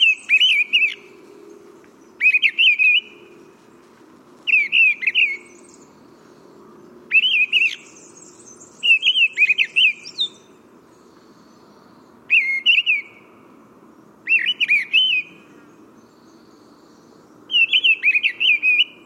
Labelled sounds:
Mistle Thrush (Turdus viscivorus)
- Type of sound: song